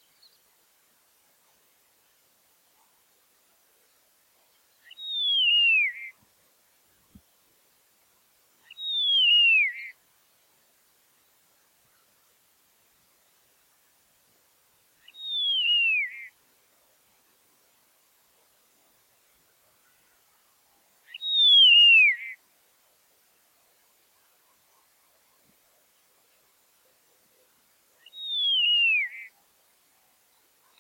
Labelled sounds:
Karoo Long-billed Lark (Certhilauda subcoronata)
- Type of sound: call